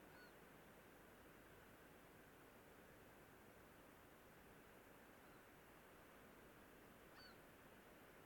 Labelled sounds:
Common Gull (Larus canus)
- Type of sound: flight call, nocturnal flight call
- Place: Kinloch, Isle of Rum, Scotland, United Kingdom
- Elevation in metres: 10
- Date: 2021-04-01 01:23